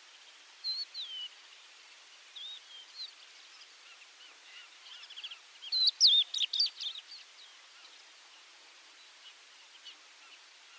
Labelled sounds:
Crested Lark (Galerida cristata)